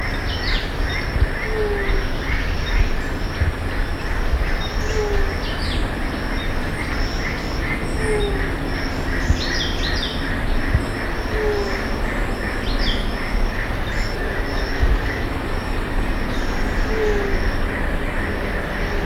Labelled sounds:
Lined Quail-Dove (Zentrygon linearis)
- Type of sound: song
- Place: Rancho Grande area, Aragua, Venezuela
- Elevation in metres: 1200
- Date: 1995-03-26 08:00
- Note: ID certainty 90%. (Archiv. tape 16 side B track 8 seq. A)